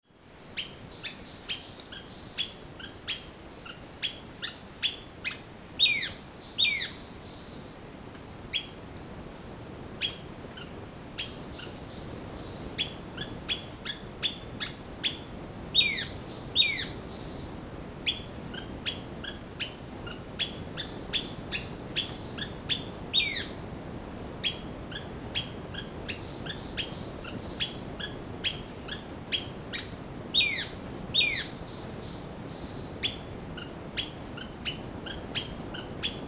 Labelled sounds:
Ochre-bellied Flycatcher (Mionectes oleagineus)
- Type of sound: song
- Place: Roura, crique Nancibo, French Guiana
- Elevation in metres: 40
- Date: 2011-10-20